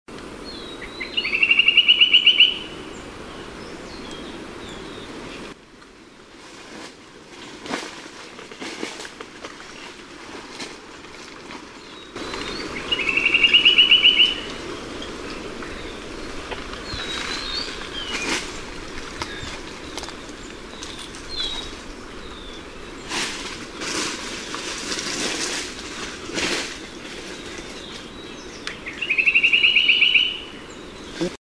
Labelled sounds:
Black-headed Cuckooshrike (Lalage melanoptera)
- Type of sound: song
- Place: Sasan Gir, Junagadh, Gujarat, India
- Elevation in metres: 160
- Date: 2012-04-27 07:30